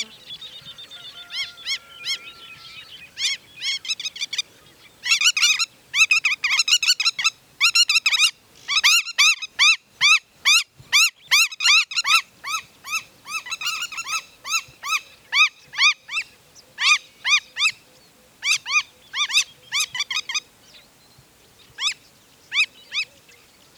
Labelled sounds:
African Wattled Lapwing (Vanellus senegallus)